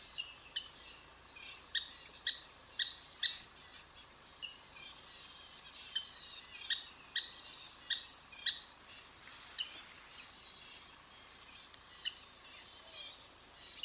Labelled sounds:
Water Rail (Rallus aquaticus)
- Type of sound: alarm call